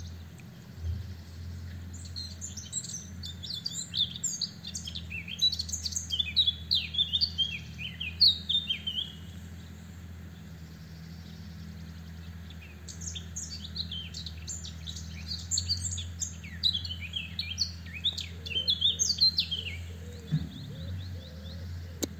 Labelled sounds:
Garden Warbler (Sylvia borin)
- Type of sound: song